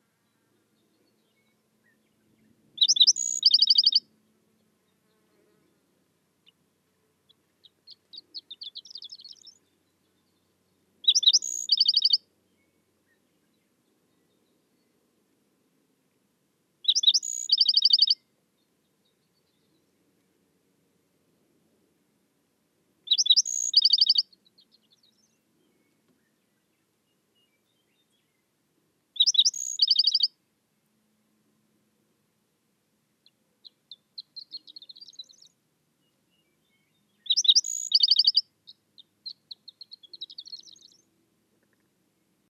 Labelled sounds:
Black-throated Sparrow (Amphispiza bilineata)
- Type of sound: song